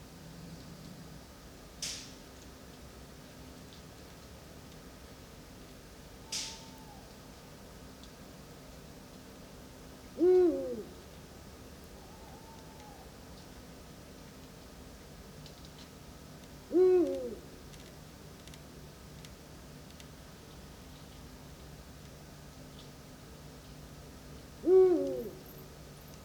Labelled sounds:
Eurasian Eagle-Owl (Bubo bubo)
- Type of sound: song